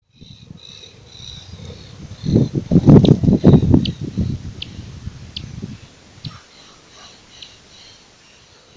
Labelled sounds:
Firewood-gatherer (Anumbius annumbi)
- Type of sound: flight call
- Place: Pelotas, Rio Grande do Sul, Brazil
- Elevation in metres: 10
- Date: 2016-05-27 15:40